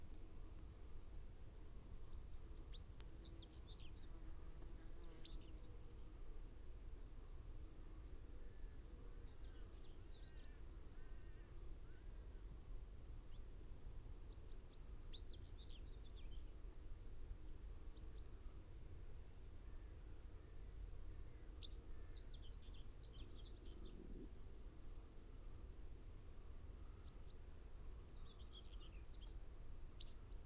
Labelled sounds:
Western Yellow Wagtail (Motacilla flava)
- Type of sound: call, flight call
- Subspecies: flavissima
- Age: adult
- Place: Ryedale District, (near West Lutton), North Yorkshire, England, United Kingdom
- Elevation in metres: 100
- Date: 2020-07-24 07:25